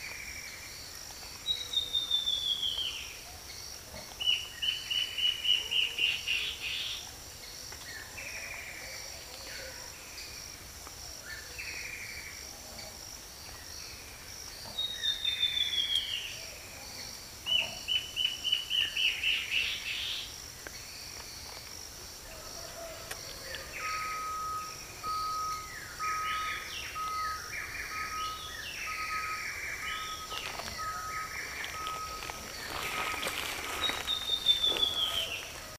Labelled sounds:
Rondonia Warbling Antbird (Hypocnemis ochrogyna)
- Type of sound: canto